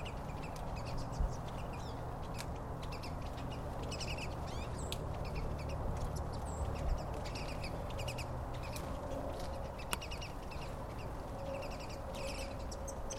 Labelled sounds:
Pine Siskin (Spinus pinus)